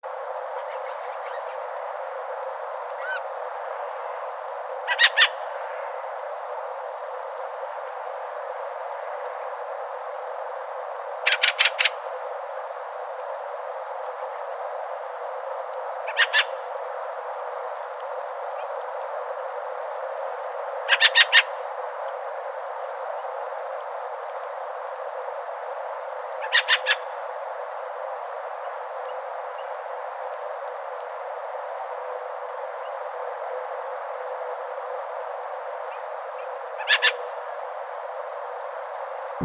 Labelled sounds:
Fieldfare (Turdus pilaris)
- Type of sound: call
- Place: Cheboksary, gorod Cheboksary, Республика Чувашская - Чувашия, Russian Federation
- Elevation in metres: 190
- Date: 2014-12-11 10:00